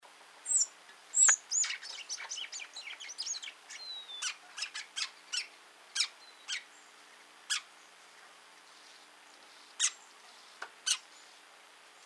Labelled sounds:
Canyon Towhee (Melozone fusca)
- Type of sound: call, duet, song, call chatter, soft song, harsh calls, interaction duets
- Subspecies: mesoleuca
- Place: Portal, Arizona, United States
- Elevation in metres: 1400
- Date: 2011-09-25 11:16